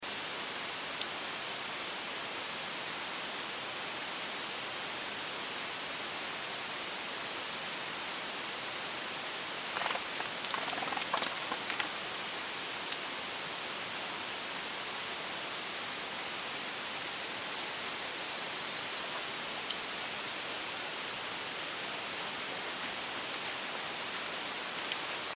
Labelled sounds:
Scarlet-bellied Mountain Tanager (Anisognathus igniventris)
- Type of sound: call
- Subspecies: erythrotus
- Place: Cerro Acanama, Loja, Ecuador
- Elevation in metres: 3300
- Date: 2018-04-05